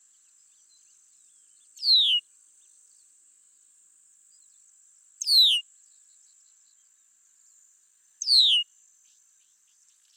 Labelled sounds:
Red-winged Blackbird (Agelaius phoeniceus)
- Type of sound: call